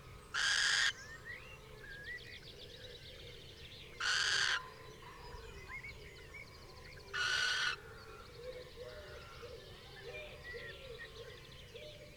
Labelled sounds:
Little Owl (Athene noctua)
- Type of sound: call